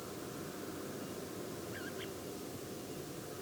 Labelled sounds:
Fieldfare (Turdus pilaris)
- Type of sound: nocturnal flight call
- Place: Mirecourt, Vosges, Grand Est, France
- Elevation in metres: 280
- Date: 2021-03-29 04:30